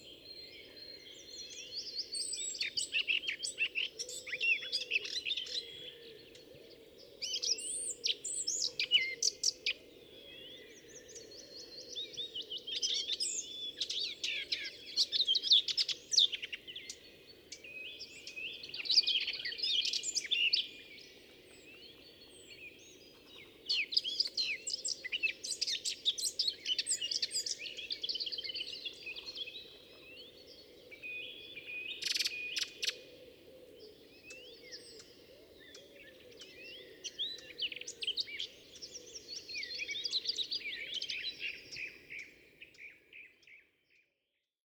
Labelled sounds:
Eurasian Blackcap (Sylvia atricapilla)